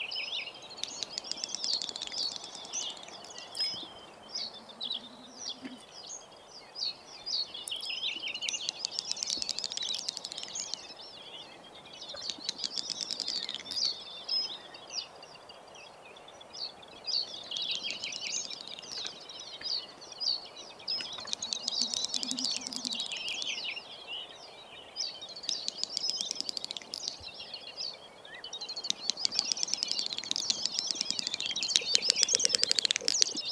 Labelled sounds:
Great Snipe (Gallinago media)
- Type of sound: lekking display mail